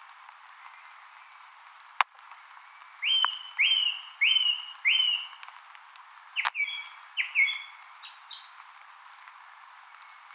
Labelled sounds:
Song Thrush (Turdus philomelos)
- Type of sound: song